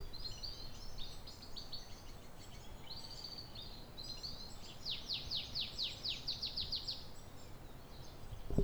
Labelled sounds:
Atlantic Canary (Serinus canaria)
- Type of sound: song
- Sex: male
- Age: adult
- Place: Santo António, Portugal
- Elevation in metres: 20
- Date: 2023-03-31 19:57